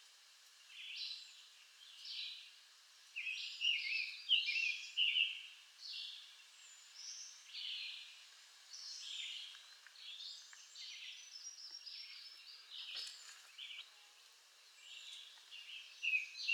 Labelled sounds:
Summer Tanager (Piranga rubra)
- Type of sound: song